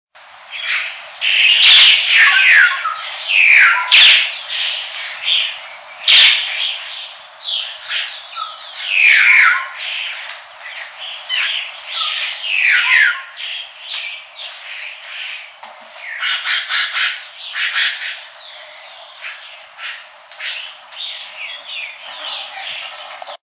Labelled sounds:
Red-rumped Cacique (Cacicus haemorrhous)
- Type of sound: song
- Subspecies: affinis
- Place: Refugio Moconá, Moconá, Misiones, Argentina
- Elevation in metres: 190